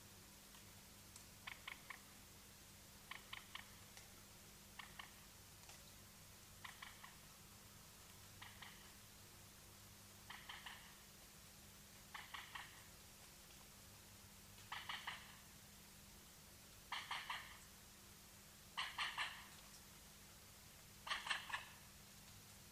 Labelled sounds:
Common Moorhen (Gallinula chloropus)
- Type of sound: nocturnal flight call
- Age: adult
- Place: Pléhédel, Côtes-d'Armor, Bretagne, France
- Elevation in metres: 90
- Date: 2020-06-18 02:00